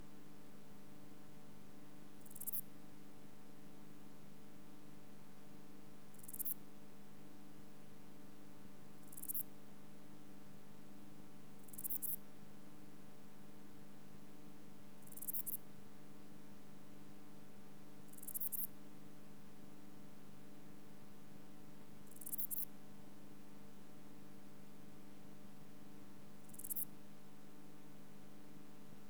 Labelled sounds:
Zapatero's Saddle Bush-cricket (Albarracinia zapaterii)
- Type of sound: calling song
- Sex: male
- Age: adult
- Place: Teruel, above Villaroya de los Pinares, Spain
- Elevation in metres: 1300
- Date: 1980-10-10
- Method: studio recording
- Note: Filename: edza8017_250.wav; light: position-detection lamp; tape no.: R80-8